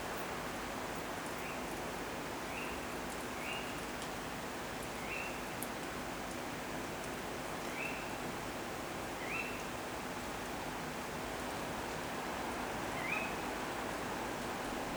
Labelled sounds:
Red Knot (Calidris canutus)
- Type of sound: nocturnal flight call
- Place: Dunkerque, Nord, Hauts-de-France, France
- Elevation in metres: 10
- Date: 2022-09-11 02:38